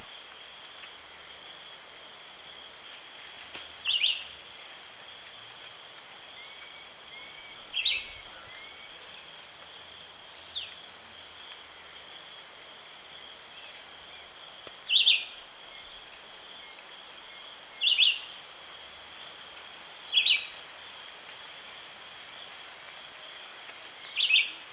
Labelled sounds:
Bananaquit (Coereba flaveola)
- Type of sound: call
- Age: adult
- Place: Serra de Baturité, Ceará, Brazil
- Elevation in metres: 800
- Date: 2022-03-17 08:15
- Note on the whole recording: Several calls from single individual in shrubs near trail